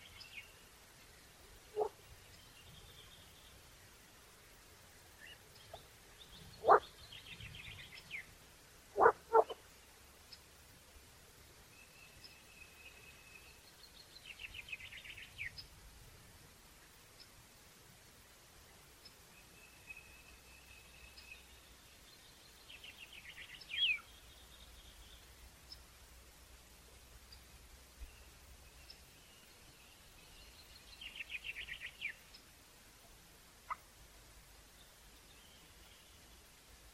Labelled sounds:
Little Ringed Plover (Charadrius dubius)